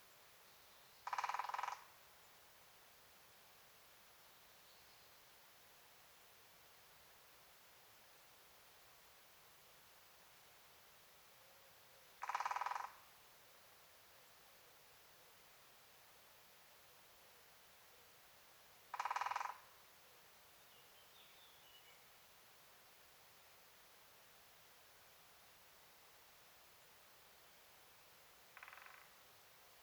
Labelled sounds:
Great Spotted Woodpecker (Dendrocopos major)